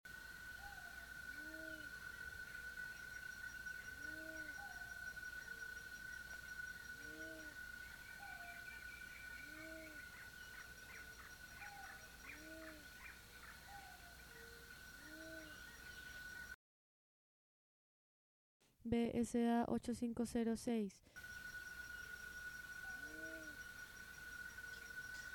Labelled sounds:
Grey-headed Dove (Leptotila plumbeiceps)
- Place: Vereda Los Bohíos, Hacienda Tintiná, Cuenca río Tapias, Guadual y borde de cañada, Colombia
- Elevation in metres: 830
- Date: 2002-03-04